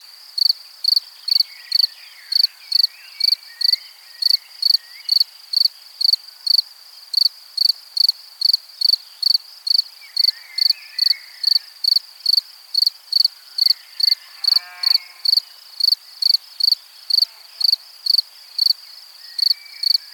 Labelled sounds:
Field Cricket (Gryllus campestris)
- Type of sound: courtship song
- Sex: male
- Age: adult
- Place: Ravlunda Skjutfält, Simrishamn Municipality, Skåne County, Sweden
- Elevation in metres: 20
- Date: 2023-06-06 20:40
- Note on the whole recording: Dry grassland with plots without vegetation. This recording is with just one individual. Editing: just highpass filter